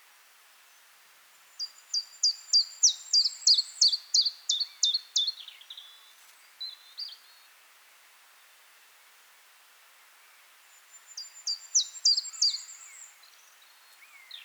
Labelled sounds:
Common Chiffchaff (Phylloscopus collybita)
- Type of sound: song